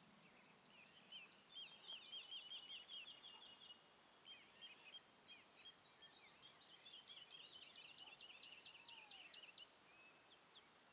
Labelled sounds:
Woodlark (Lullula arborea)
- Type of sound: song